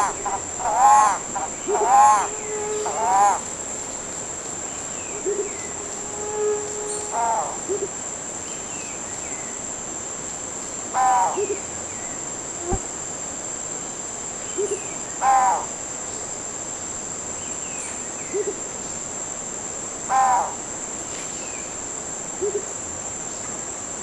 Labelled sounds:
Broad-billed Motmot (Electron platyrhynchum)
- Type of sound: song